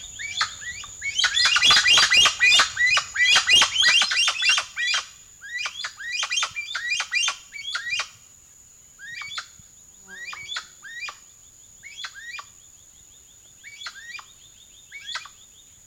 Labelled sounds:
Grey-headed Chachalaca (Ortalis cinereiceps)